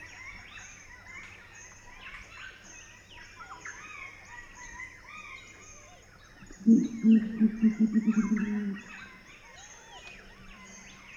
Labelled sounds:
Goliath Imperial Pigeon (Ducula goliath)
- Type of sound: song